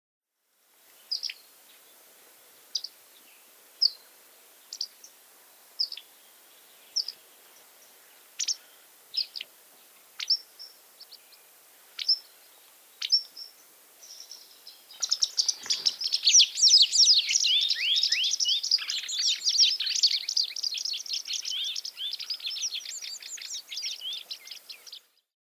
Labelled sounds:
White Wagtail (Motacilla alba)
- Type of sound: call, flight call
- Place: Helgøya, Ringsaker, Hedmark, Norway
- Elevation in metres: 280
- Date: 2017-04-30 08:37